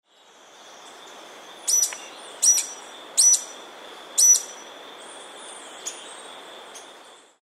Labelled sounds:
Rufous-breasted Flycatcher (Leptopogon rufipectus)
- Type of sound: call
- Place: Parque Regional Ucumari--sector Otun-Cedral, Colombia
- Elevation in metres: 2000
- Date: 2019-03-10 10:00